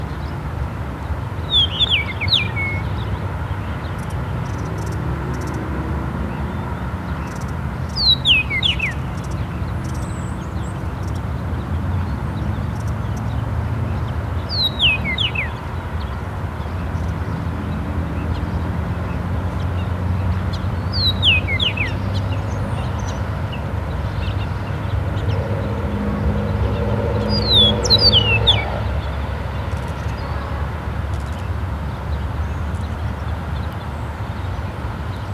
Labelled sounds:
Eastern Meadowlark (Sturnella magna)
- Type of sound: song
- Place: Universidad Michoacana university campus, Morelia, Mexico
- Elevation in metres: 1900
- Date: 2012-05-14 09:30